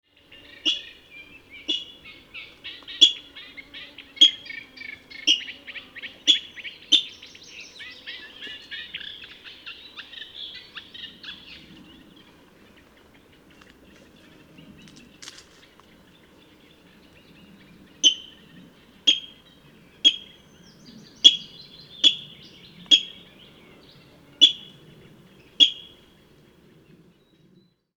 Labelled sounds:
Water Rail (Rallus aquaticus)
- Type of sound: song
- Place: Amperna, Brevik, Västergötland, Sweden
- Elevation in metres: 90
- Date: 2013-05-31 22:06